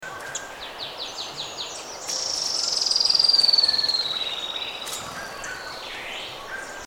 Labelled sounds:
White-striped Woodcreeper (Lepidocolaptes leucogaster)
- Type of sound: song
- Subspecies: leucogaster
- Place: Reserva de la Chara Pinta (Tufted Jay Preserve), Sinaloa, Mexico
- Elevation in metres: 2200
- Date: 2015-04-12 12:10